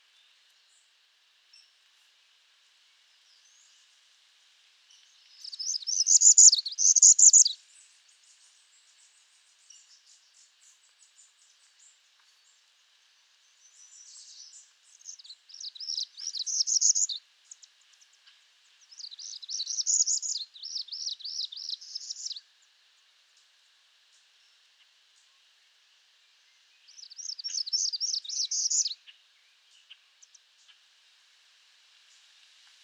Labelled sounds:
Northern Parula (Setophaga americana)
- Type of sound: song